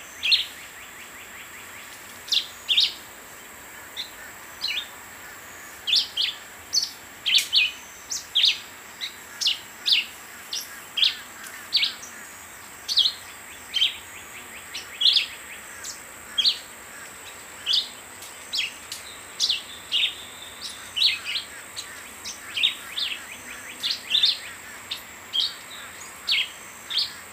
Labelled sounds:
Yellow-green Vireo (Vireo flavoviridis)
- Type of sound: song